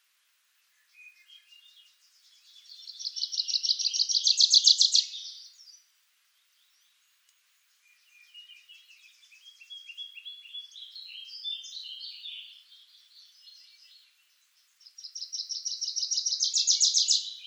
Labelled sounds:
Wilson's Warbler (Cardellina pusilla)
- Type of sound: song